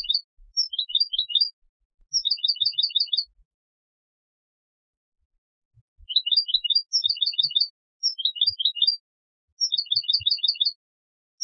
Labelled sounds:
European Goldfinch (Carduelis carduelis)
- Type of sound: song